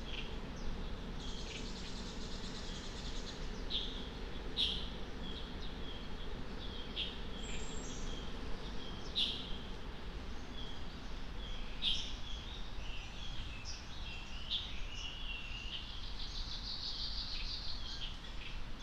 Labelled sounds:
Arctic Warbler (Phylloscopus borealis)
- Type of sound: song